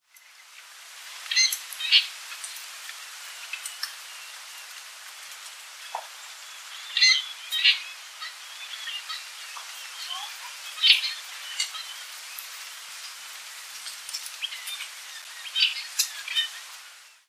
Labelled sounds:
Black Drongo (Dicrurus macrocercus)
- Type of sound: song
- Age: adult
- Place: Xe Champhone, Savannakhet Province, Laos
- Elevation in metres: 140
- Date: 2020-01-10 09:30